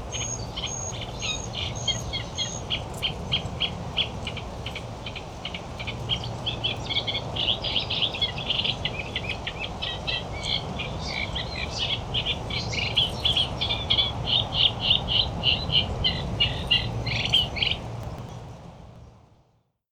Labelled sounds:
Eurasian Reed Warbler (Acrocephalus scirpaceus)
- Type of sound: song